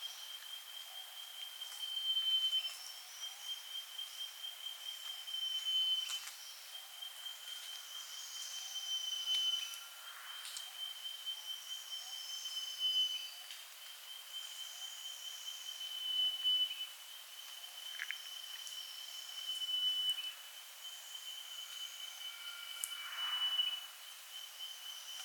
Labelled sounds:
Fernwren (Oreoscopus gutturalis)
- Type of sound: song